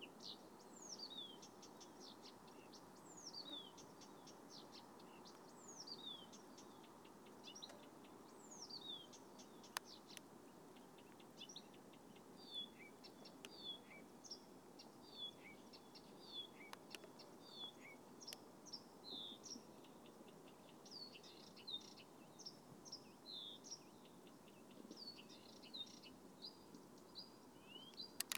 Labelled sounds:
Blyth's Reed Warbler (Acrocephalus dumetorum)
- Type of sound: song